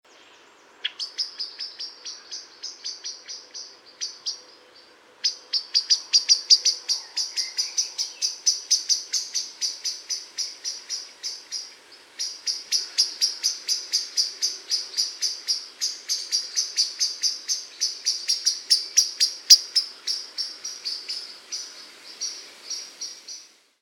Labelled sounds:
Common Blackbird (Turdus merula)
- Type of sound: alarm call
- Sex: female
- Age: adult
- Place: Geel, Antwerpen, Vlaanderen, Belgium
- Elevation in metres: 20
- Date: 2020-04-30 21:05